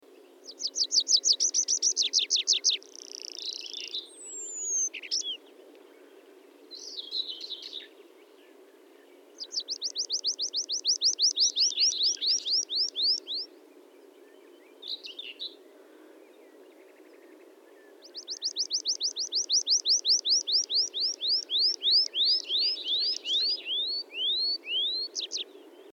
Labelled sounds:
Tree Pipit (Anthus trivialis)
- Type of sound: song
- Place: Dune reserve near Castricum, Noord-Holland, Netherlands
- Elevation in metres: 0
- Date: 2009-06-08 20:46